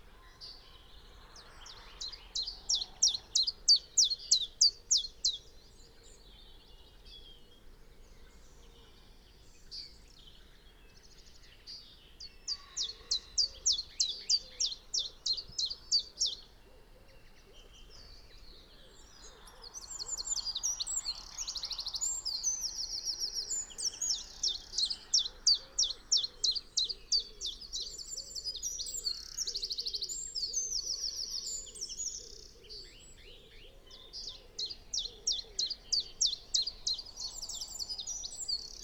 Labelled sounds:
Common Chiffchaff (Phylloscopus collybita)
- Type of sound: song